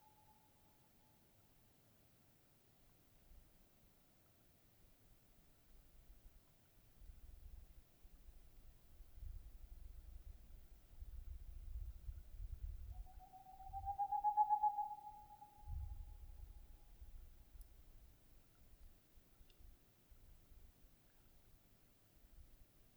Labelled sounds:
Boreal Owl (Aegolius funereus)
- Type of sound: song